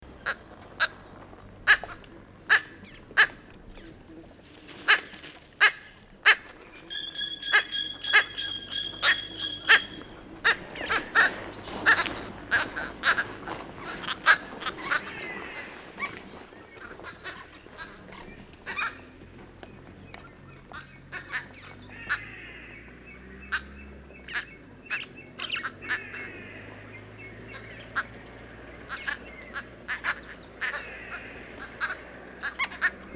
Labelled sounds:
Black-billed Wood Hoopoe (Phoeniculus somaliensis)
- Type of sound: call
- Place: Afar Plains, Ethiopia
- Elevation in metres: 950
- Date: 2014-12-22 08:00
- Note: natural vocalization; calls from three birds moving low through a tall riparian corridor with a grazed understory